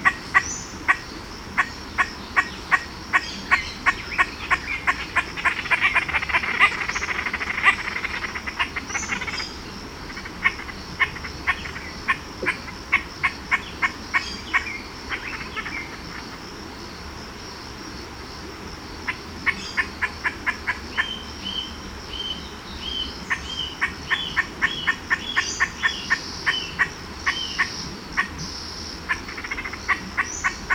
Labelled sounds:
Henna-capped Foliage-gleaner (Clibanornis rectirostris)